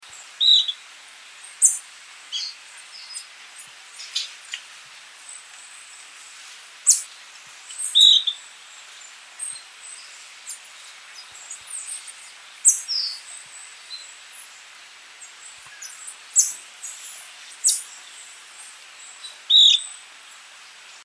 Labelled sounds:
Tropical Pewee (Contopus cinereus)
- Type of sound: call
- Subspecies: aithalodes
- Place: Coiba Island, Panama
- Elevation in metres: 10
- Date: 2016-12-24